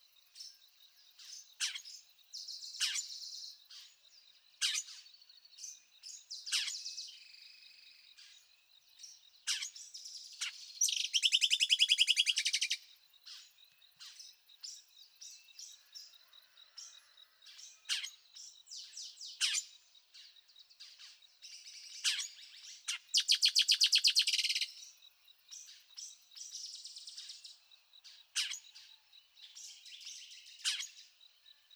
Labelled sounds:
White-throated Towhee (Melozone albicollis)
- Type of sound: dawn song